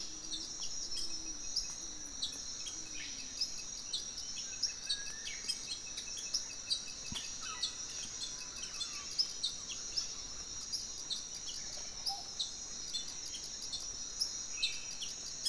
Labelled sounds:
Black-bellied Seedcracker (Pyrenestes ostrinus)
- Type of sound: song
- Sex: male
- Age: adult
- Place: Sembe ETIC office, Congo (Brazzaville)
- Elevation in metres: 480
- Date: 2023-12-14 07:00
- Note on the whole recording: No modifation, only volume increase. Farmbush, degraded forest. Male is flickign through undergrowth while searching for food. Early morning, clear sky